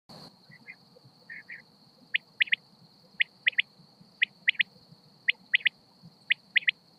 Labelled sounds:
Common Quail (Coturnix coturnix)
- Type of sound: call, song
- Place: Dahme-Spreewald (near Heidesee), Brandenburg, Germany
- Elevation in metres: 30
- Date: 2016-05-21 03:35